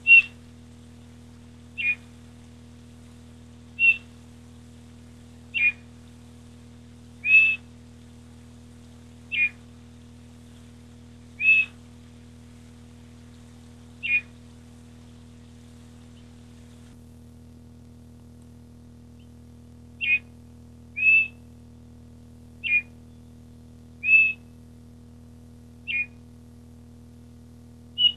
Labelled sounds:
Eurasian Bullfinch (Pyrrhula pyrrhula)
- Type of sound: call